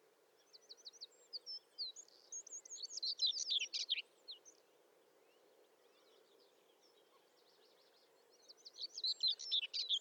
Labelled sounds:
Common Whitethroat (Curruca communis)